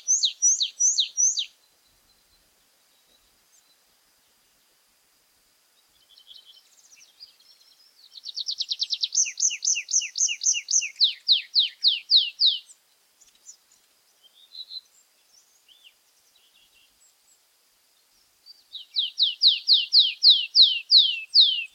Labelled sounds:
Semicollared Flycatcher (Ficedula semitorquata)
- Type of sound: song